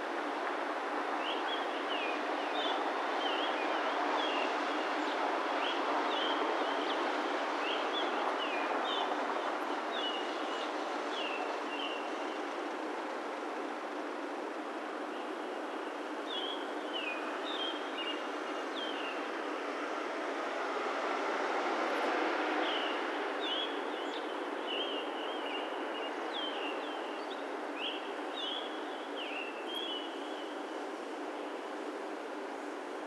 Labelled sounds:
Austral Thrush (Turdus falcklandii)